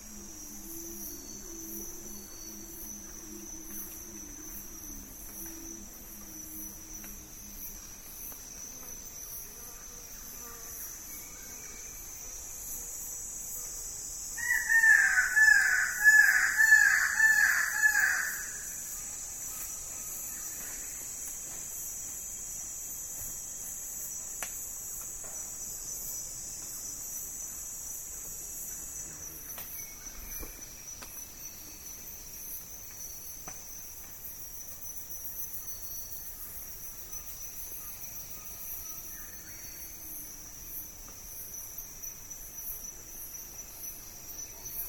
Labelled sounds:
Standardwing (Semioptera wallacii)
- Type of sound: song